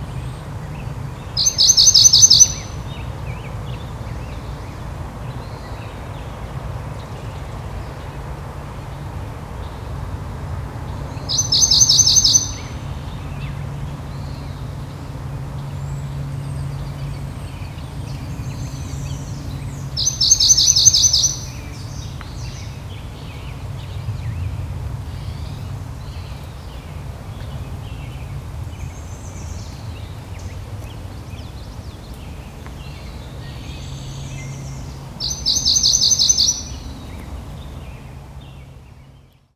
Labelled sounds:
Spotted Towhee (Pipilo maculatus)
- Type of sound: song